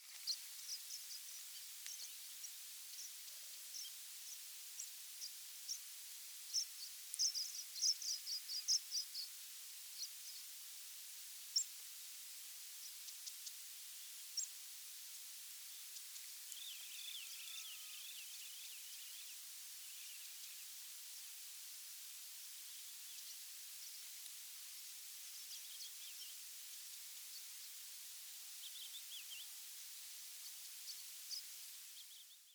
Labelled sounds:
Orange-breasted Waxbill (Amandava subflava)
- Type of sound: call
- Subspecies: subflava
- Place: Les Trois Marigots, Saint-Louis, Senegal
- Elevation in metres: 10
- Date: 2014-05-11 08:00
- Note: Contact calls by small flock feeding in grasses. Syn. Zebra Waxbill